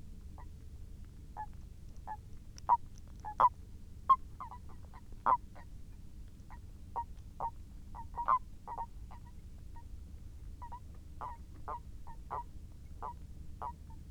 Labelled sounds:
Common Toad (Bufo bufo)
- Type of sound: advertisement call